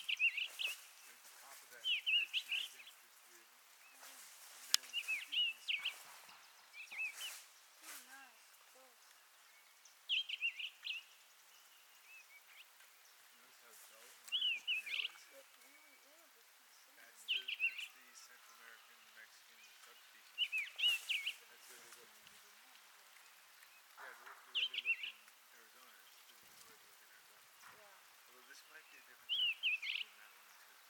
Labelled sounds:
Eastern Bluebird (Sialia sialis)
- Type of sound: song